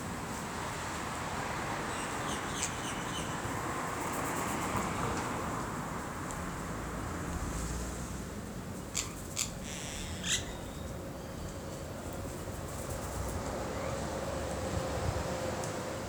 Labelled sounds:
Common Myna (Acridotheres tristis)
- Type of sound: song